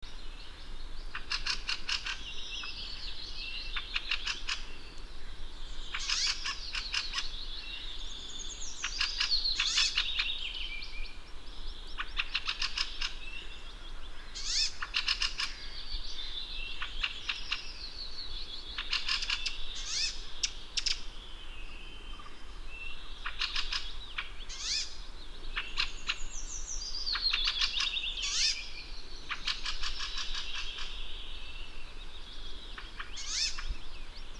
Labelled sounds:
Fieldfare (Turdus pilaris)
- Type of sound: alarm call
- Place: Tana, Finnmark, Norway
- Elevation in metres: 300
- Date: 2004-06-16